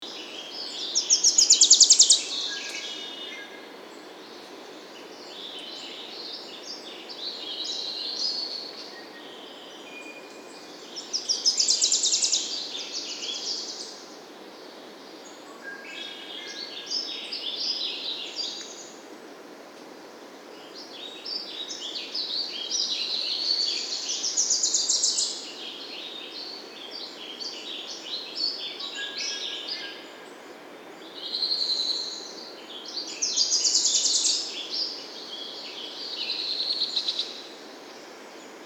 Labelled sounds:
Wilson's Warbler (Cardellina pusilla)
- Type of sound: song
- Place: Olympia, Thurston County, Washington, United States
- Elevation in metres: 40
- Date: 2014-05-11 10:00